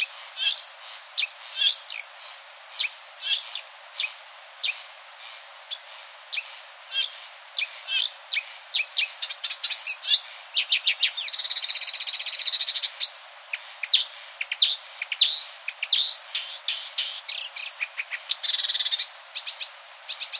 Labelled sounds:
Marsh Warbler (Acrocephalus palustris)